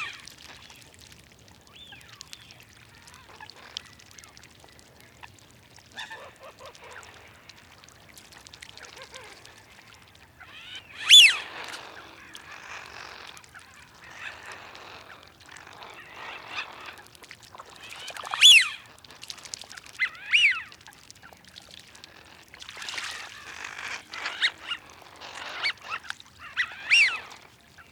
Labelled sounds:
Eurasian Wigeon (Mareca penelope)
- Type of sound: call